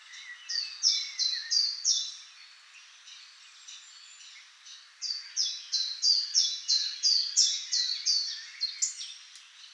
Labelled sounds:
Common Chiffchaff (Phylloscopus collybita)
- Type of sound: song
- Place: Galez, Hautes-Pyrénées, Occitanie, France
- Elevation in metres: 460
- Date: 2021-07-10 10:03